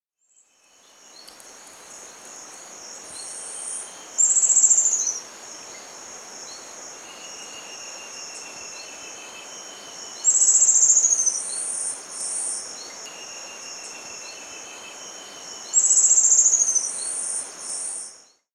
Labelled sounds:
Foothill Stipplethroat (Epinecrophylla spodionota)
- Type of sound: song
- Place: Manu Andean Slope, Cuzco, Peru
- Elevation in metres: 1000
- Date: 1995-06-27 10:00
- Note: ID certainty 90%. (Archiv. tape 30 side B track 23 seq. A)